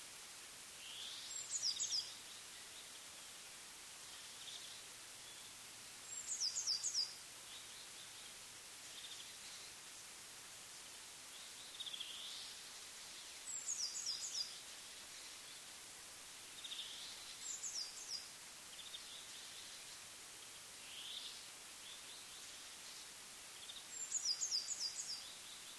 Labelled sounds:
Eurasian Blue Tit (Cyanistes caeruleus)
- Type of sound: song